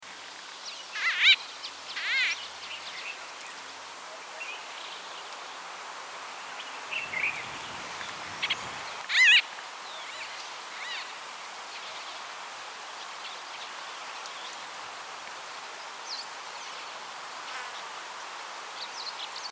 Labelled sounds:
White-fronted Bee-eater (Merops bullockoides)
- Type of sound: call
- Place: PDs Patch, W of Arusha, Arusha Region, Tanzania
- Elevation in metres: 1400
- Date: 2017-11-07 12:37